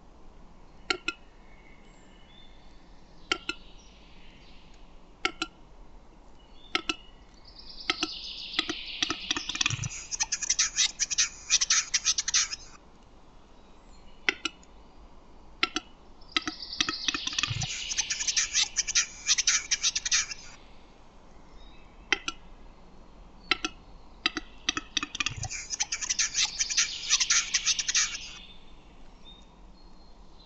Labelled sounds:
Western Capercaillie (Tetrao urogallus)